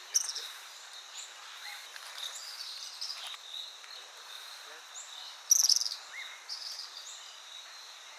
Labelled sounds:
African Palm Swift (Cypsiurus parvus)
- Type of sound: flight call
- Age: adult
- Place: Masvingo, Masvingo Province, Zimbabwe
- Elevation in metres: 1100
- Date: 2019-12-08 06:30
- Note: Several swifts flying overhead and calling as they got near some tall palm trees in a farm garden in mid summer